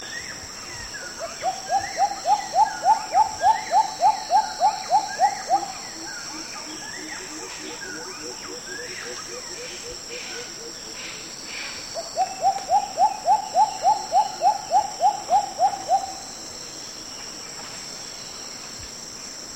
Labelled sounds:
Amboyna Cuckoo-Dove (Macropygia amboinensis)
- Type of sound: song
- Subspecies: keyensis
- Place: Kai Besar, Indonesia
- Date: 1998-03-24